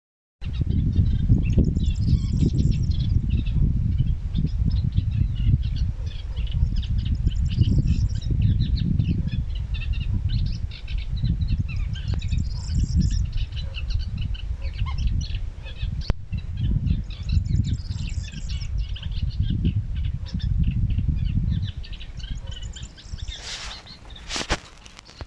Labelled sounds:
Moustached Warbler (Acrocephalus melanopogon)
- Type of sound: song
- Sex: male
- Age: adult
- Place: Gundinci, Općina Gundinci, Brodsko-posavska županija, Croatia
- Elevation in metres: 80
- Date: 2021-04-05 09:00